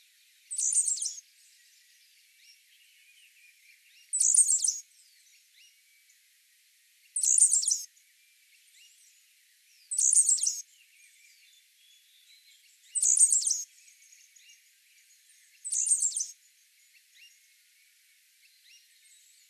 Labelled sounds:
Dull-colored Grassquit (Asemospiza obscura)
- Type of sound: song